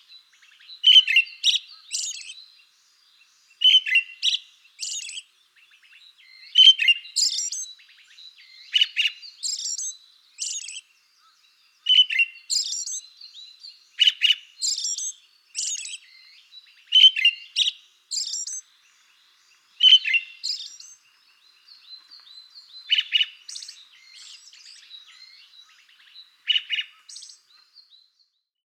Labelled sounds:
Brown-headed Thrush (Turdus chrysolaus)
- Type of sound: song